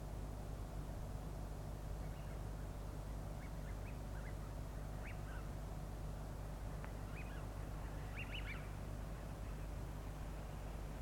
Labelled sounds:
Eurasian Wigeon (Mareca penelope)
- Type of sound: nocturnal flight call
- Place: Précy-sous-Thil, Côte-d'Or, Bourgogne-Franche-Comté, France
- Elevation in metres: 320
- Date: 2021-03-25 01:24
- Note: Matériel : zoom H1n + 2 primo EM272 en stéréo. Merci François pour la détermination :)